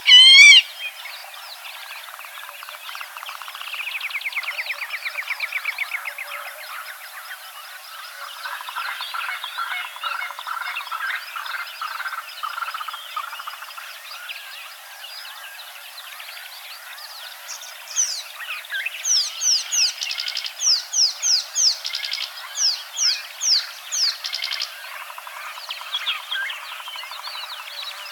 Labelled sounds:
Golden-tailed Woodpecker (Campethera abingoni)
- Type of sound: call, drumming
- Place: City of Matlosana, Southern DC, North West, South Africa
- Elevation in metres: 1400
- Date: 2020-11-07 06:30